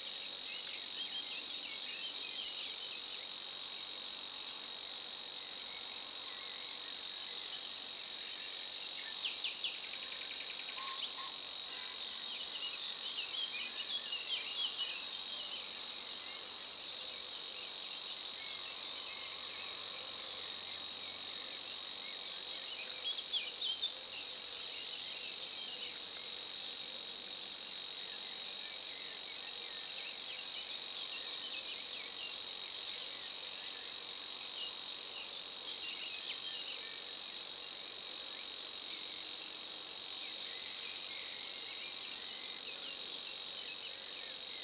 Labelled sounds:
Savi's Warbler (Locustella luscinioides)